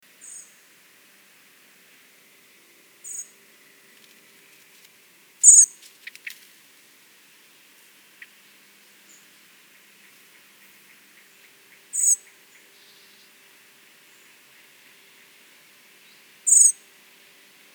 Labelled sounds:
Common Blackbird (Turdus merula)
- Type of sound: call, flight call
- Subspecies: merula
- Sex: male
- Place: Warszawa (near Warsaw), Warszawa, Masovian Voivodeship, Poland
- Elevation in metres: 70
- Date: 2013-10-09 17:13
- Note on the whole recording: On the beginning and on the end in the flight